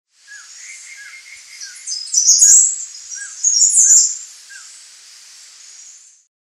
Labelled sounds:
White-lored Warbler (Myiothlypis conspicillata)
- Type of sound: song
- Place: Santa Marta Lorenzo road, Magdalena, Colombia
- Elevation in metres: 500
- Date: 1994-01-03 06:45
- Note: ID certainty 100%. (Archiv. tape 24 side B track 10 seq. A)